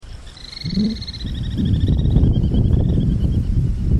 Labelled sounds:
Common Miner (Geositta cunicularia)
- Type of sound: song
- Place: Banhado do Maçarico region, Rio Grande, Rio Grande do Sul, Brazil
- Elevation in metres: 8
- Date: 2011-10-06 10:00